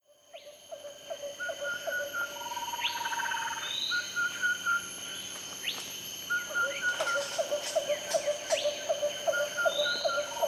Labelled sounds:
Golden-whiskered Barbet (Psilopogon chrysopogon)
- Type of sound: song
- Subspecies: laetus
- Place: Taman Negara National Park, Malaysia
- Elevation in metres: 110
- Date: 1988-02-29 09:00